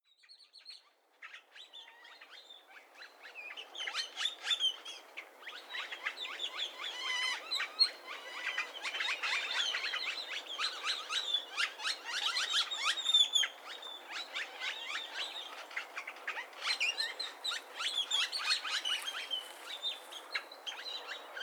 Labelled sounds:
Great-tailed Grackle (Quiscalus mexicanus)
- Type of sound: call, song
- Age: adult
- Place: Laguna Lake, San Luis Obispo County, California, United States
- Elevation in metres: 40
- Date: 2020-02-21 15:30
- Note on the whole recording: Colony of birds in reeds at edge of lake. Same colony as XC530989 . No birds came out into view. Base sounds of car and jet edited to reduce dB. (Rode iXY stereo/cardiod mic, Rode Rec app, iphone 5s)